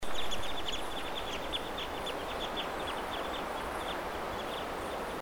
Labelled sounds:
Red Crossbill (Loxia curvirostra)
- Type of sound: flight call
- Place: Borjomi-Kharagauli Natonial Park, Georgia
- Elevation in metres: 2000
- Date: 2014-09-27 15:00
- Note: Flock of small birds flying over the trees. Habitat: mountain coniferous forest